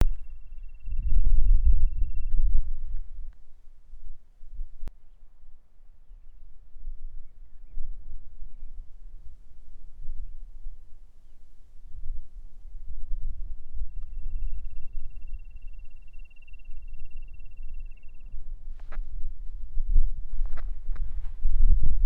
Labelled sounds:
Spotted Nothura (Nothura maculosa)
- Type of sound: song
- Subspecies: chacoensis
- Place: Presidente Hayes, Paraguay
- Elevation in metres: 120
- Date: 2016-08-29 06:00
- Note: Open field. Several birds calling in response to playback of Nothura maculosa recording XC319690